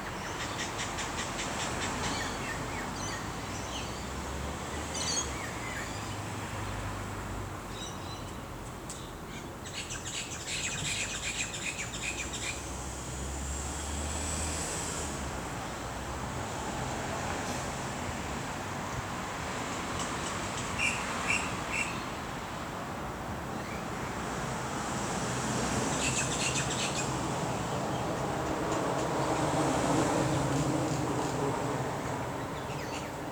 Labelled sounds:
Common Myna (Acridotheres tristis)